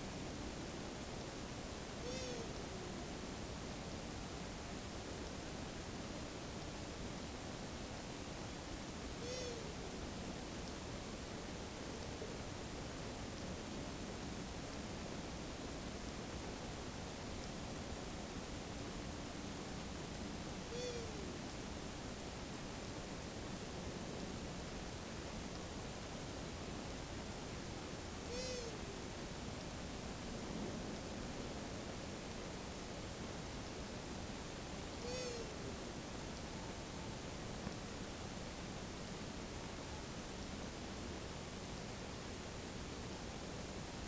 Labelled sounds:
Long-eared Owl (Asio otus)
- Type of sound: song